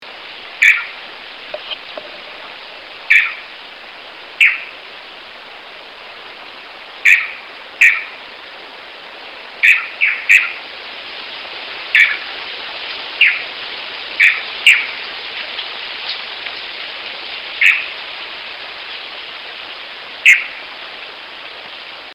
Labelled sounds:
Blue Manakin (Chiroxiphia caudata)
- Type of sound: call
- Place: Macuco Farm - Sta Rita de Ouro Preto MG, Brazil
- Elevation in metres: 973
- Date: 2007-05-12 9:33